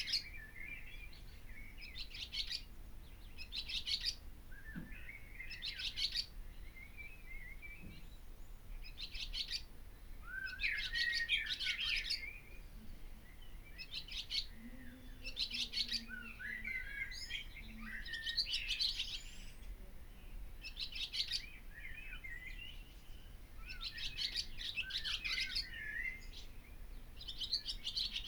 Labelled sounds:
Barn Swallow (Hirundo rustica)
- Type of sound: song